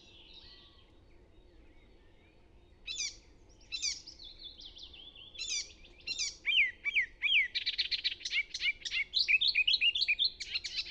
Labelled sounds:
Icterine Warbler (Hippolais icterina)